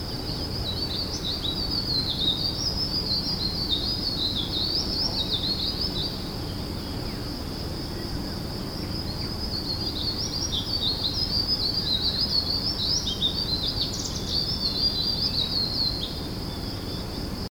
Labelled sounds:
Verditer Flycatcher (Eumyias thalassinus)